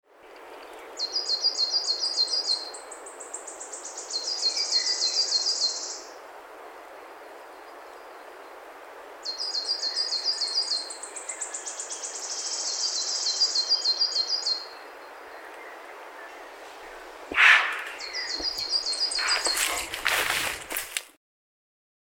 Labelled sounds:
Coal Tit (Periparus ater)
- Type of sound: song
- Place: Gmina Iłowo-Osada (near Iłowo-Osada), działdowski, warmińsko-mazurskie, Poland
- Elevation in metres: 160
- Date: 2015-05-20 08:00
- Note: In 0:17 warning - snuffle of female Wild Boar (Sus scrofa) with cubs. Habitat: old mixed wood